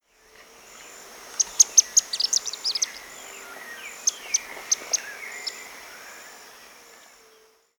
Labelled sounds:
Sick's Swift (Chaetura meridionalis)
- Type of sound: flight call
- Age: adult
- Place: Candelaria, Misiones, Argentina
- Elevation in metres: 260
- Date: 2020-10-17 16:30